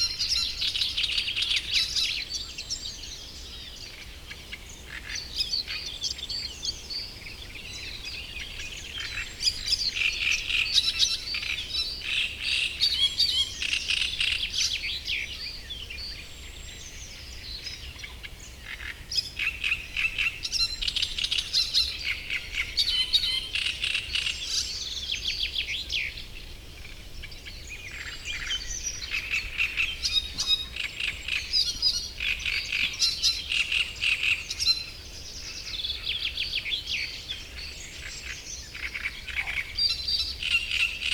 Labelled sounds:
Great Reed Warbler (Acrocephalus arundinaceus)
- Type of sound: song